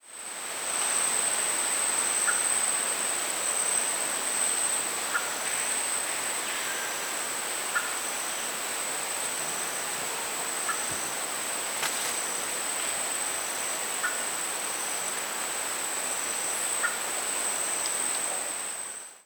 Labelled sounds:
White-necked Thrush (Turdus albicollis)
- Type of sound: call
- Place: Montagne des Singes, Kourou, French Guiana
- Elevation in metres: 60
- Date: 2020-01-23 14:30